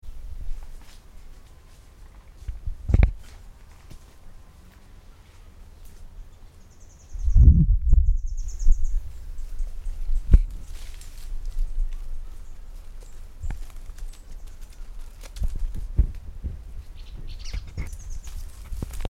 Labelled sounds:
Guira Tanager (Hemithraupis guira)
- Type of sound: song
- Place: Israelândia, Israelândia, Goiás, Brazil
- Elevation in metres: 420
- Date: 2017-06-30 08:50
- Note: In Cerradão atop Pesque-Pague Pirarucu with Danilo Sousa and Rodrigo Matias. We thank Alexandre Gabriel Franchin to identification